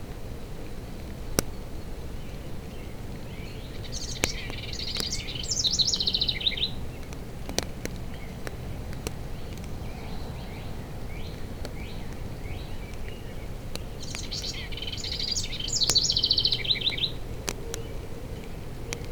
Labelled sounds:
House Wren (Troglodytes aedon)
- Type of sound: song
- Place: Dover, Kent County, Delaware, United States
- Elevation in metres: 10
- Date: 2016-05-10 06:00
- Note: Bird singing around dawn